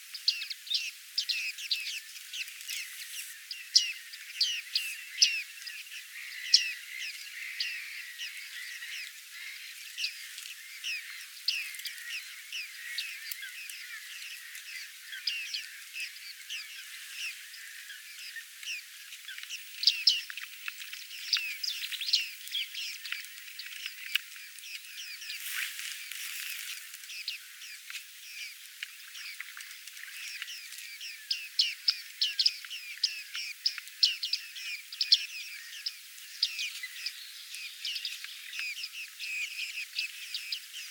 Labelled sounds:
Bearded Reedling (Panurus biarmicus)